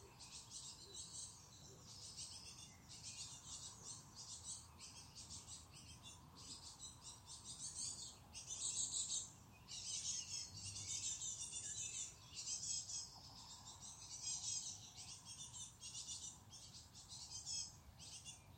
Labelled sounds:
Great Tit (Parus major)
- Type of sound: begging call